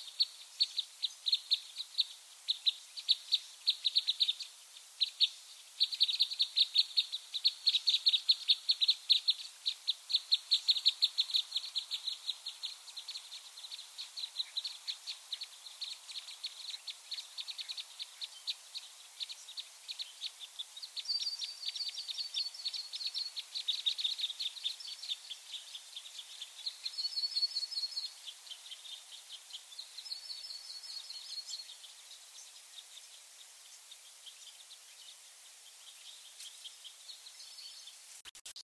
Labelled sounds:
Red Crossbill (Loxia curvirostra)